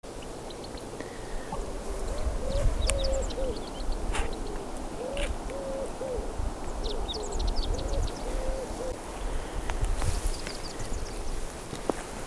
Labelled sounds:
Common Wood Pigeon (Columba palumbus)
- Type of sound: song
- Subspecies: casiotis
- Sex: male
- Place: Zhualy District, Jambyl Province, Kazakhstan
- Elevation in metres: 2100
- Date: 2014-05-13 05:00